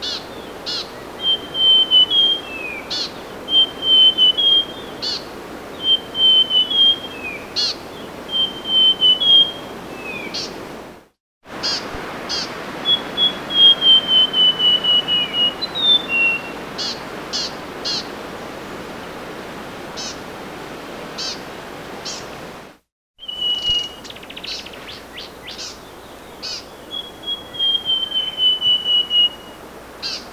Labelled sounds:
Rusty Mouse-warbler (Origma murina)